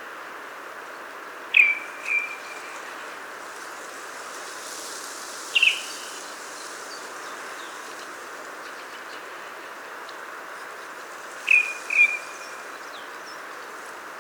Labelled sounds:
Ring Ouzel (Turdus torquatus)
- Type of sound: song